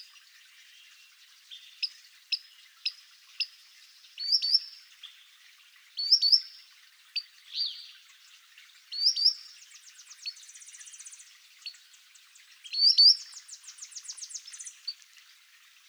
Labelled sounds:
Solitary Sandpiper (Tringa solitaria)
- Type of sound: call